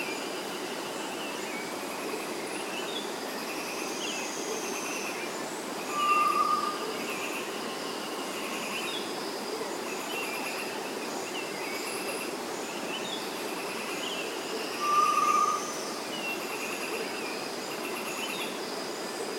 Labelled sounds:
Grey Tinamou (Tinamus tao)
- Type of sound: song